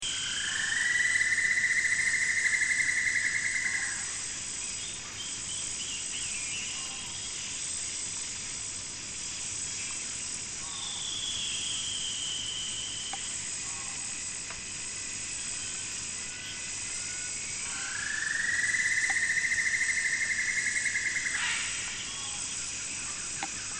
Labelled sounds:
Cinnamon-throated Woodcreeper (Dendrexetastes rufigula)
- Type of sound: song
- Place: Sachavacayoc Lodge, Tambopata, Peru
- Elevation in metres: 300